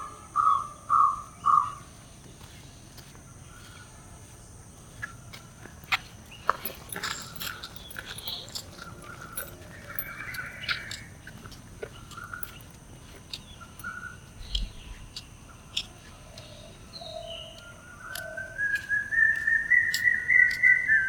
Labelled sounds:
Jungle Owlet (Glaucidium radiatum)
- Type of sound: call